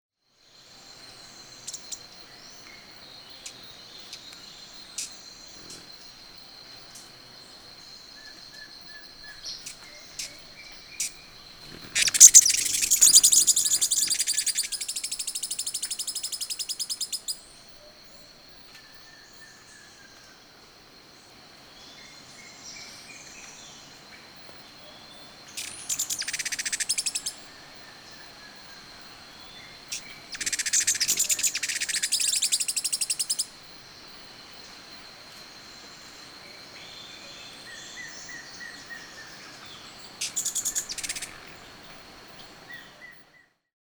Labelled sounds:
Blue-fronted Lancebill (Doryfera johannae)
- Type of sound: call
- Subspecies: johannae
- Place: Wildsumaco, 5km NW Guagua Sumaco, Napo, Ecuador
- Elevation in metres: 1450
- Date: 2011-02-23 8:30
- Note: Made during an aggressive interaction between two individuals coming to a bush with many flowers. I've heard no other recordings of this vocalization (natural)